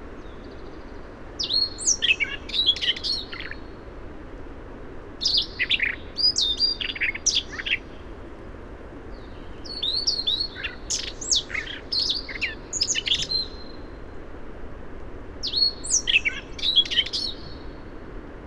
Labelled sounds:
Siberian Rubythroat (Calliope calliope)
- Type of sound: song